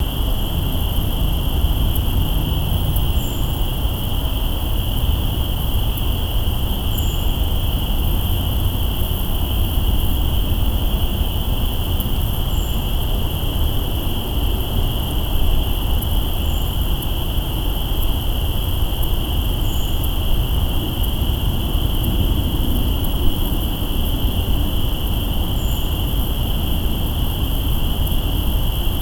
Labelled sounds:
Brown Creeper (Certhia americana)
- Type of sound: call
- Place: Orange, New Haven County, Connecticut, United States
- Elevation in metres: 50
- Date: 2023-04-06 19:20
- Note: Spring Peepers (Pseudacris crucifer) heard in background